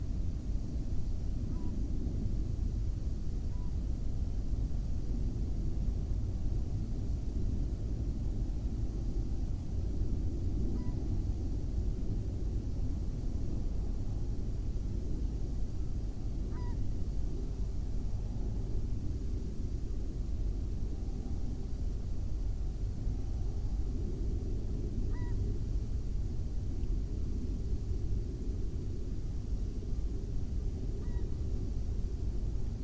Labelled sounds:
Greater White-fronted Goose (Anser albifrons)
- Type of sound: call, flight call, nocturnal flight call
- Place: Filey, North Yorkshire, United Kingdom
- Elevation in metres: 50
- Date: 2020-11-06 06:30
- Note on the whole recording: Consensus is White-front, but happy to be corrected!